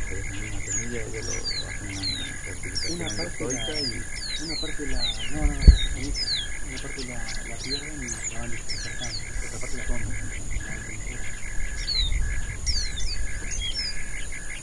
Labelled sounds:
Pearly-bellied Seedeater (Sporophila pileata)
- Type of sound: song